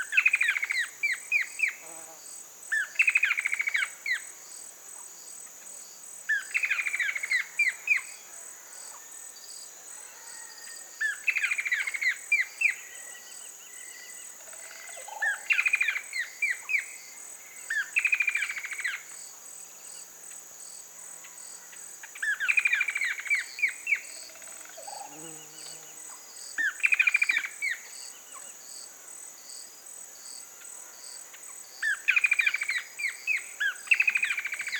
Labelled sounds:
Blackish Antbird (Cercomacroides nigrescens)